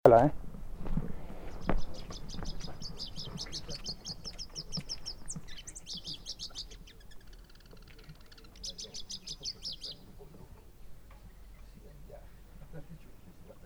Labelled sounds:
Bright-rumped Yellow Finch (Sicalis uropigyalis)
- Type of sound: Song
- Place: Abra Pampa, Jujuy, Argentina
- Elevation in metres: 3500
- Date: 2012-02-13 06:00